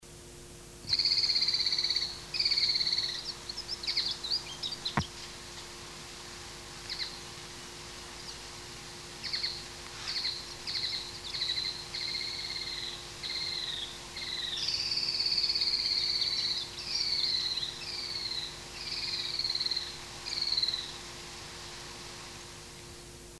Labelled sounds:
Ash-colored Tapaculo (Myornis senilis)
- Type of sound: song
- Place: Huánuco: Carpish Tunnel, Peru
- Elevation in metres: 2760
- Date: 1983-08-06